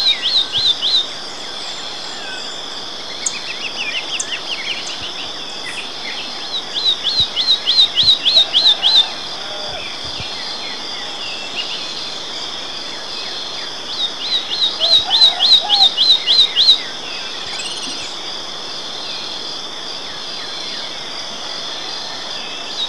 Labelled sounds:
Olivaceous Greenlet (Hylophilus olivaceus)
- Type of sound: song